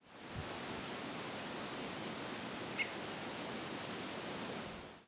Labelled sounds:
Redwing (Turdus iliacus)
- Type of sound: nocturnal flight call
- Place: Hoya de Huesca/Plana de Uesca (near Agüero), Huesca, Aragón, Spain
- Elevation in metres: 650
- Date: 2021-02-15 21:30